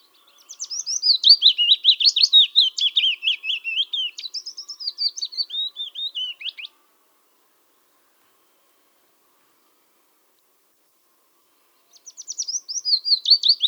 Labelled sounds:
Willow Warbler (Phylloscopus trochilus)
- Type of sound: song